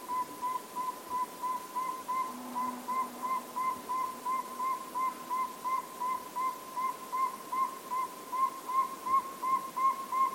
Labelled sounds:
Northern Saw-whet Owl (Aegolius acadicus)